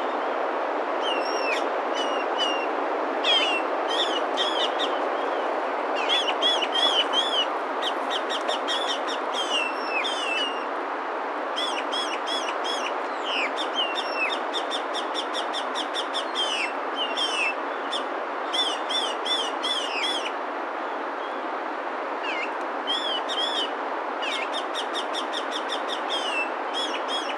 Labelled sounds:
Southern Mountain Cacique (Cacicus chrysonotus)
- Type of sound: call